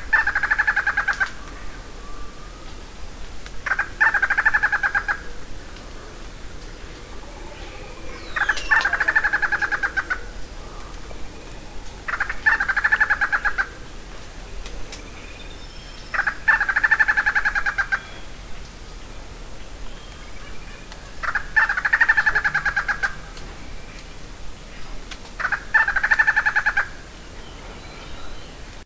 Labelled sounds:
Bananal Antbird (Cercomacra ferdinandi)
- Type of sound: song